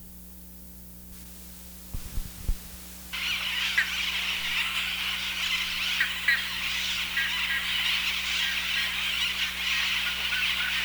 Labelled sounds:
Blue-crowned Parakeet (Thectocercus acuticaudatus)
- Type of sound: flight call
- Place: Caño Orosi, Finca Candalayes, Vereda Candalayes, Trinidad, Casanare, Colombia
- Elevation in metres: 180
- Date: 2012-07-16 08:00
- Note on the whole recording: Bandada 100 aves en vuelo a dormidero. Sabana.Reference:OHMJPLA_1